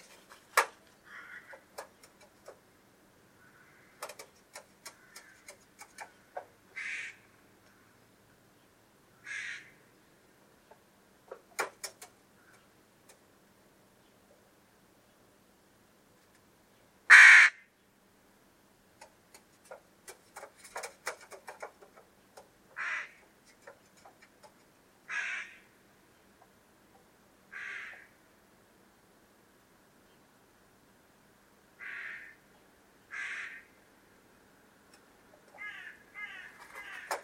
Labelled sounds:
Hooded Crow (Corvus cornix)
- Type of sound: call